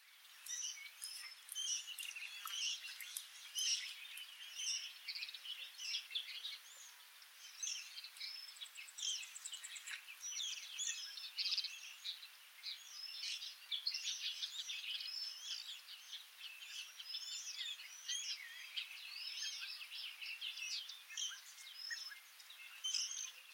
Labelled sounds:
Mottled Swift (Tachymarptis aequatorialis)
- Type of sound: song
- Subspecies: lowei
- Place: Plateau NE of Coyah, Guinea
- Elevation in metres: 260
- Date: 2016-09-03 14:00
- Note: Fairly soft contact calls by several birds, part of a flock of 40-50 birds flying around at fairly close range